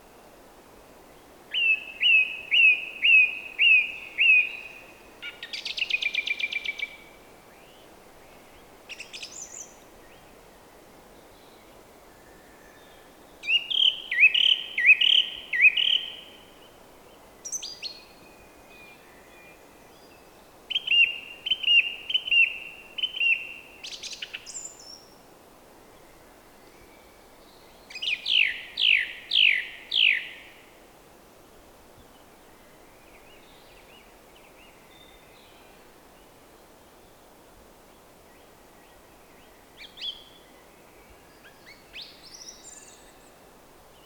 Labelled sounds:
Song Thrush (Turdus philomelos)
- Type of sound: song